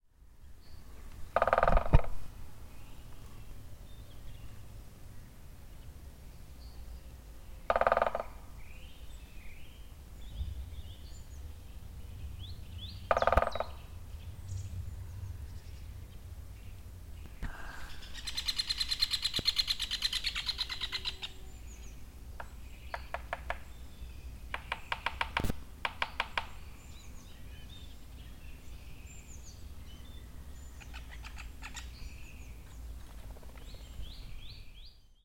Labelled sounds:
Great Spotted Woodpecker (Dendrocopos major)
- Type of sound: alarm call, drumming
- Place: Tovačov, Přerov, Olomoucký kraj, Czech Republic
- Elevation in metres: 200
- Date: 2020-03-15 09:00